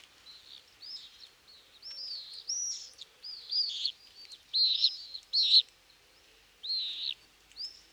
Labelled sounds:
Pallid Swift (Apus pallidus)
- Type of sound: flight call
- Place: Arrondissement de Montpellier (near Sète), Hérault, Occitanie, France
- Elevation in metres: 50
- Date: 2023-04-23 08:00